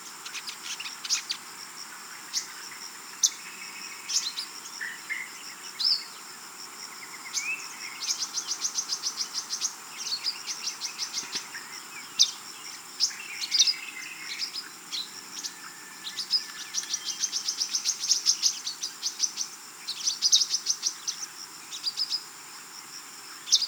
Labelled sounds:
Brown-throated Sunbird (Anthreptes malacensis)
- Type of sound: call, song
- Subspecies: bornensis
- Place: Sabah Tea Gardens, Ranau, Sabah, Malaysia
- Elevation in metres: 460
- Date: 2017-12-28 09:43